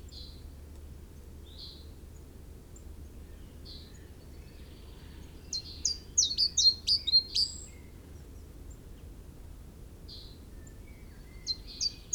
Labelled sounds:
Common Chiffchaff (Phylloscopus collybita)
- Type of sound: song